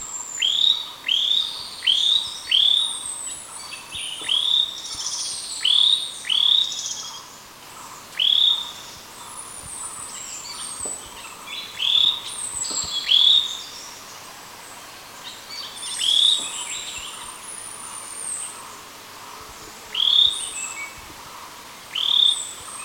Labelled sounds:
Dark-necked Tailorbird (Orthotomus atrogularis)
- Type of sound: song
- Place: Chiang Mai, Amphoe Mueang Chiang Mai, Chang Wat Chiang Mai, Thailand
- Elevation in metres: 1100
- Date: 1986-01-22 13:15
- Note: One in dense undergrowth in open evergreen forest at 1050m